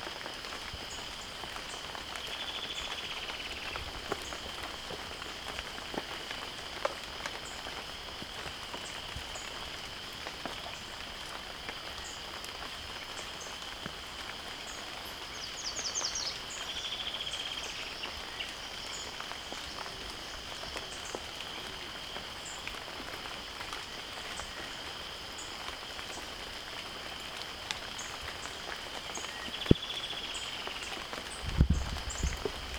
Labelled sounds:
Yellow-breasted Antwren (Herpsilochmus axillaris)
- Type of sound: song
- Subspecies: puncticeps
- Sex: male
- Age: adult
- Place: Plataforma, San Martin, Peru
- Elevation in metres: 1600
- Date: 2022-11-09 07:00